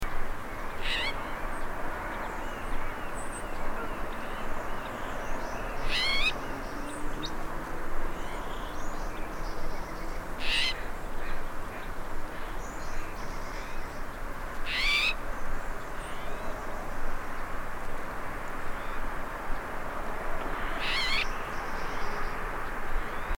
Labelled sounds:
Spotted Towhee (Pipilo maculatus)
- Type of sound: call
- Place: Swan Lake, Victoria, Vancouver Island, BC, Canada
- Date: 2012-09-02 06:43
- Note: adult female Recorded on a Marantz PMD661 recorder using a Sennheiser ME66 microphone